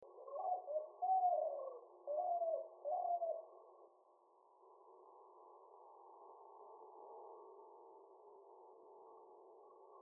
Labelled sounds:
Spotted Dove (Spilopelia chinensis)
- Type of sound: call, song
- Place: Aldona, North Goa, Goa, India
- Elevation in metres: 0
- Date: 2012-05-20 10:06